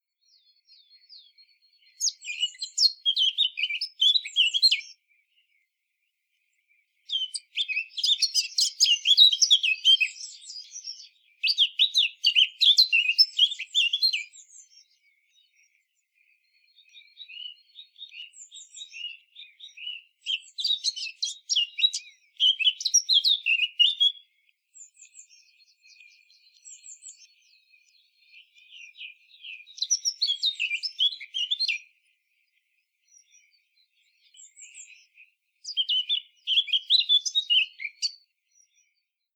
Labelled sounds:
Eurasian Blackcap (Sylvia atricapilla)
- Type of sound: song
- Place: Saarn-Mendener Ruhraue, Mülheim, Nordrhein-Westfalen, Germany
- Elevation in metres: 40
- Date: 2016-04-10 15:25